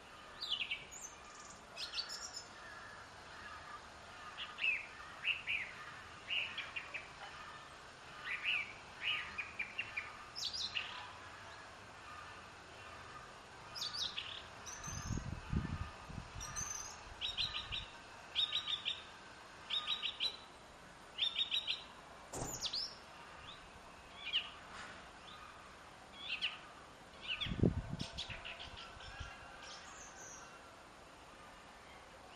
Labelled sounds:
Song Thrush (Turdus philomelos)
- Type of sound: song